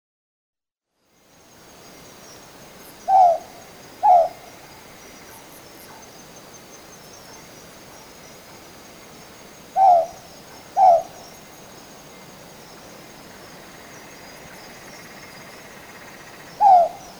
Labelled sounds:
Papuan Boobook (Ninox theomacha)
- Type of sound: song
- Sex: male
- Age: adult
- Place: Varirata NP picnic site, Kairuku-Hiri, Central Province, Papua New Guinea
- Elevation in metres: 750
- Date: 1993-09-29 21:00